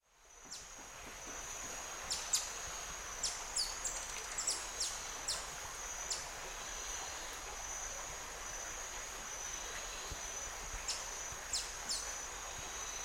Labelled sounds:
Fiery Topaz (Topaza pyra)
- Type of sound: song
- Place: Napo: 'Gareno (Guaponi) Lodge', Ecuador
- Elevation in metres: 360
- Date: 2016-07-08 07:30
- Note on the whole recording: Same bird as XC332892. Two birds, one same as above. Both perched on tall tree in garden by stream; one bird singing very persistently